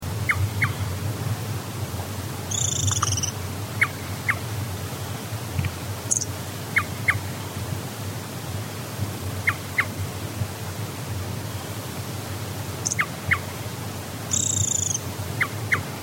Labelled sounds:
Maquis Canastero (Asthenes heterura)
- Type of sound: call
- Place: Camp near Puca Pampa, Chuquisaca, Bolivia
- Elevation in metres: 2900
- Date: 1992-03-25
- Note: Not long before dusk